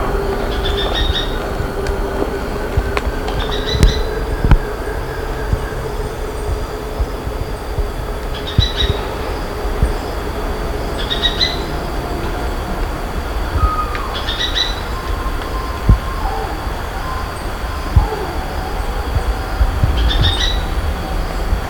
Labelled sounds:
Black-throated Spinetail (Synallaxis castanea)
- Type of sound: song
- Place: Henri Pittier Nat. Park, Venezuela
- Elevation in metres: 1200
- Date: 2000-05-02
- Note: Choroni Road